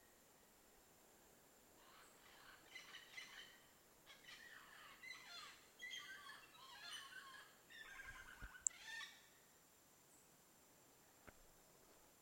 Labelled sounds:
Southern Mealy Amazon (Amazona farinosa)
- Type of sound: song